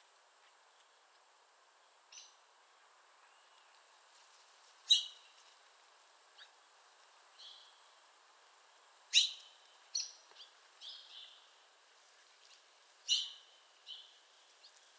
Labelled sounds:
Mexican Jay (Aphelocoma wollweberi)
- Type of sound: call